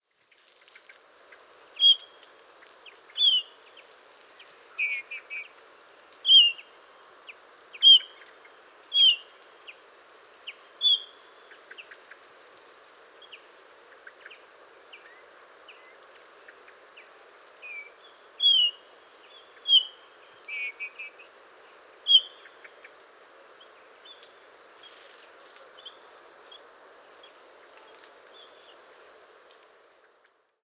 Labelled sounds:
Eurasian Bullfinch (Pyrrhula pyrrhula)
- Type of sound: call
- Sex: female
- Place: Egmond-Binnen, Bergen, North Holland, Netherlands
- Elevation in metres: 10
- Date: 2019-11-10 9:31